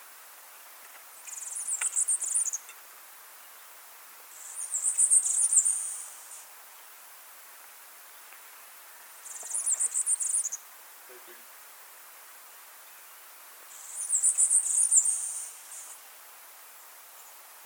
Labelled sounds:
Slaty Finch (Haplospiza rustica)
- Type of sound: song